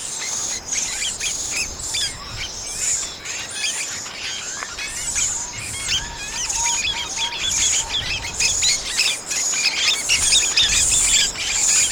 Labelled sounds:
Black-capped Social Weaver (Pseudonigrita cabanisi)
- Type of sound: call